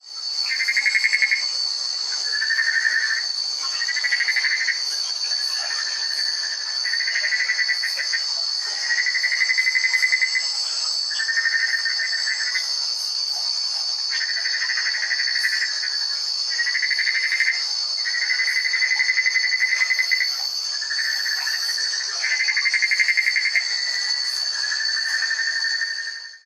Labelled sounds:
Leptobrachium nigrops
- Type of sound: advertisement call
- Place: Bukit Timah Nature Reserve, Singapore
- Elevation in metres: 50